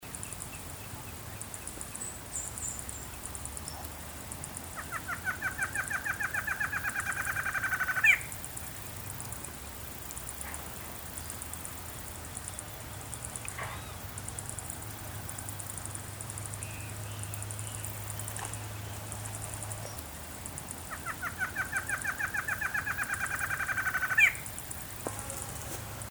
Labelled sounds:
Barred Antshrike (Thamnophilus doliatus)
- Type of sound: song
- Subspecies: albicans
- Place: Piscicola NY, Colombia
- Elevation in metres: 900
- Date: 2021-02-12 15:00